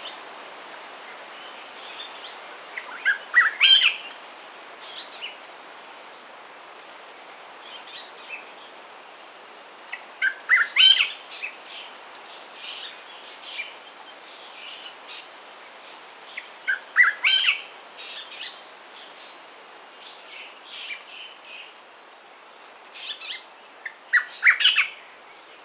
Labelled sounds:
Black-browed Greenbul (Arizelocichla fusciceps)
- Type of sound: song